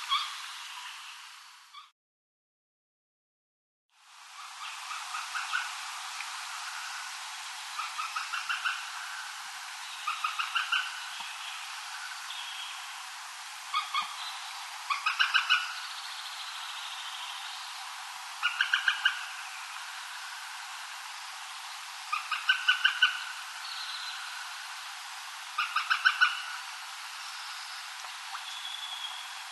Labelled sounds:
Common Moorhen (Gallinula chloropus)